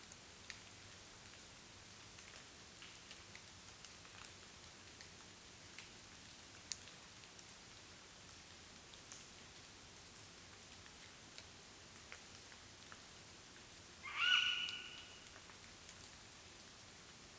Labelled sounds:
Tawny Owl (Strix aluco)